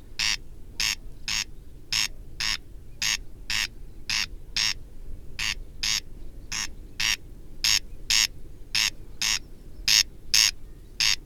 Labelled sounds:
Corn Crake (Crex crex)
- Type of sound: song